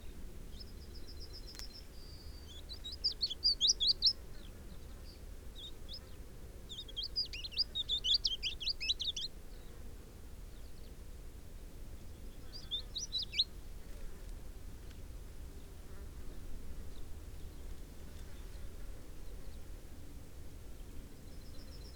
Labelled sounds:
Willow Warbler (Phylloscopus trochilus)
- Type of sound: call, song
- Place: Ryedale District (near West Lutton), North Yorkshire, England, United Kingdom
- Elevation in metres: 90
- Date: 2014-07-21 08:43